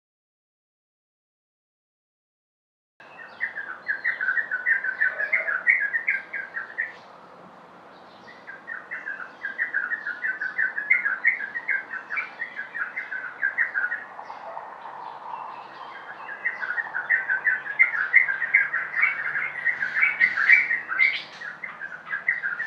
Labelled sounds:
Yellow-vented Bulbul (Pycnonotus goiavier)
- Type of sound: song
- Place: Tambon Lam Pho, Amphoe Bang Bua Thong, Chang Wat Nonthaburi, Thailand
- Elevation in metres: 0
- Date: 2021-01-20 09:30